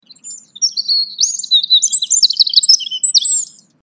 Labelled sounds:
Eurasian Wren (Troglodytes troglodytes)
- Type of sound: song
- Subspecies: fridariensis
- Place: Fair Isle, Shetland Islands, United Kingdom
- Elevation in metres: 4
- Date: 2016-05-23 12:00